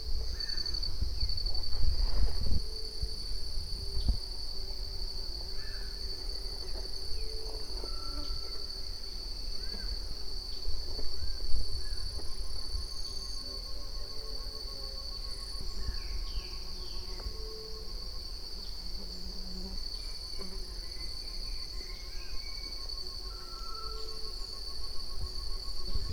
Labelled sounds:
Solitary Tinamou (Tinamus solitarius)
- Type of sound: song